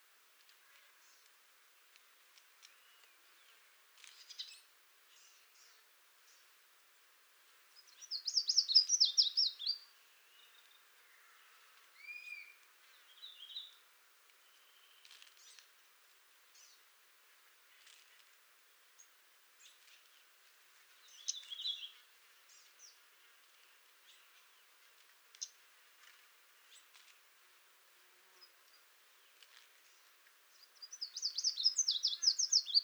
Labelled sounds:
Red-faced Warbler (Cardellina rubrifrons)